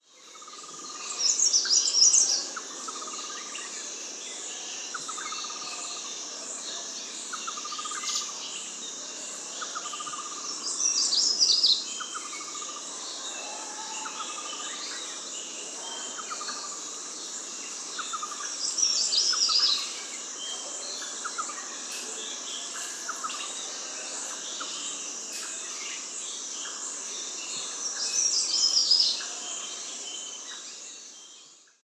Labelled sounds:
Kloss's Leaf Warbler (Phylloscopus ogilviegranti)
- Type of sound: song, subsong
- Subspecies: klossi
- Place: Ta Nung Valley, Da Lat, Vietnam
- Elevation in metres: 1200
- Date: 2024-01-05 08:00